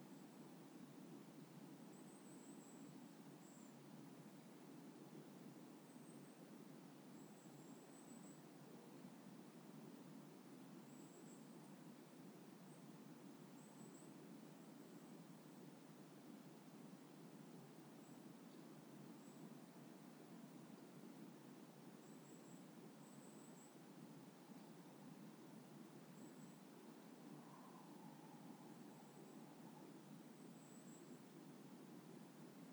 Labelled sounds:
Goldcrest (Regulus regulus)
- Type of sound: call